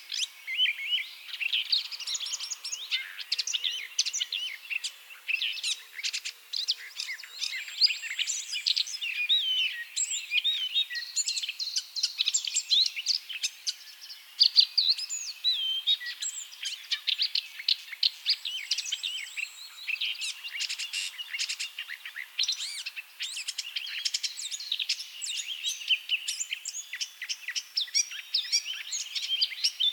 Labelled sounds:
Eurasian Blackcap (Sylvia atricapilla)